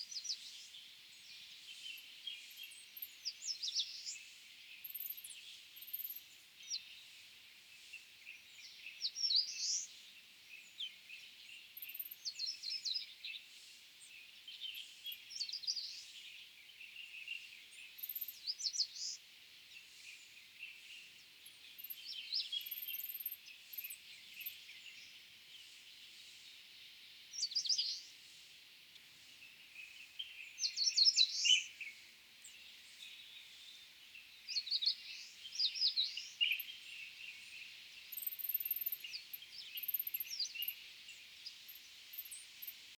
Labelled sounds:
Eastern Crowned Warbler (Phylloscopus coronatus)